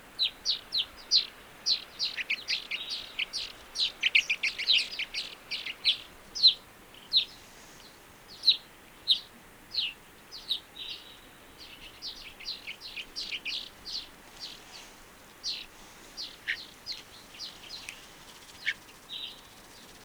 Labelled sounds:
Black Rosy Finch (Leucosticte atrata)
- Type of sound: call